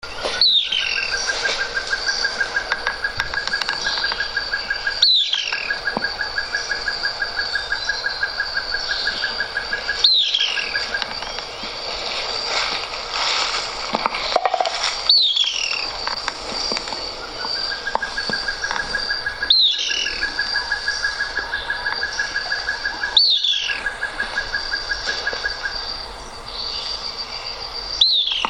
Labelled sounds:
Grey-breasted Flycatcher (Lathrotriccus griseipectus)
- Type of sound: song
- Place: Loja: Tambo Negro 10 km E Macará, Ecuador
- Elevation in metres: 650